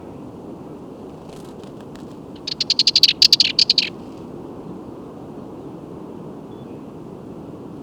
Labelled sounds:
Sardinian Warbler (Curruca melanocephala)
- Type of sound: flight call
- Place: Le Grau du Roi, France
- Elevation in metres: 0
- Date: 2018-03-31 07:00